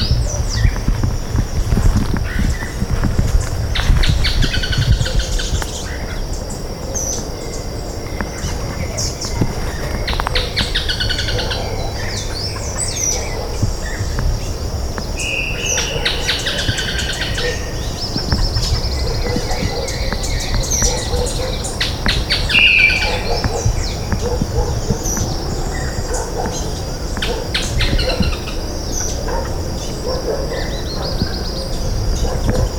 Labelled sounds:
Canebrake Groundcreeper (Clibanornis dendrocolaptoides)
- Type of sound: song